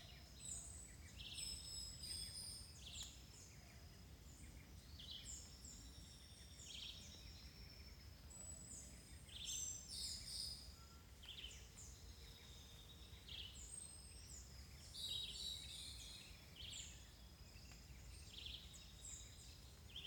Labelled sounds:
Blacksmith Thrush (Turdus subalaris)
- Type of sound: song